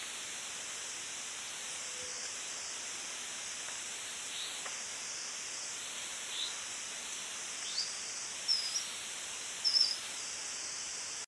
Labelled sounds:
Ochre-lored Flatbill (Tolmomyias flaviventris)
- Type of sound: song